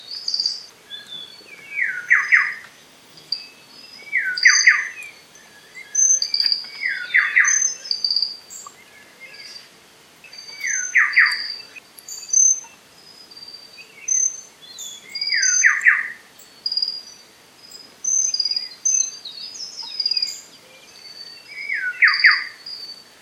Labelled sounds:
Moustached Wren (Pheugopedius genibarbis)
- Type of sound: call
- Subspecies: genibarbis
- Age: adult
- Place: ESEC de Murici, Murici-AL, Alagoas, Brazil
- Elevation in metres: 600
- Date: 2022-01-12 5:42